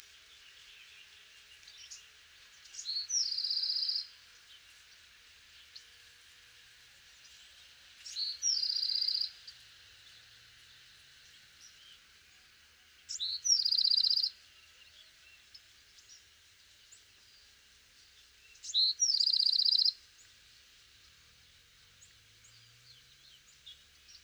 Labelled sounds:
Bewick's Wren (Thryomanes bewickii)
- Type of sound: song
- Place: Guadalupe Hidalgo, San Lorenzo Cacaotepec, Oaxaca, Mexico
- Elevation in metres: 1600
- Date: 2024-03-02 08:26